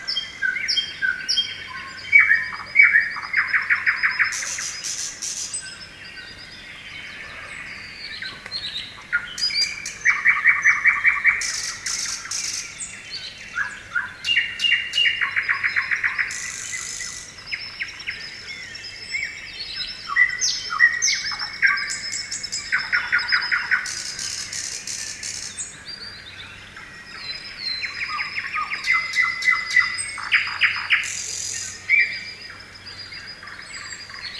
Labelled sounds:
Thrush Nightingale (Luscinia luscinia)
- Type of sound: song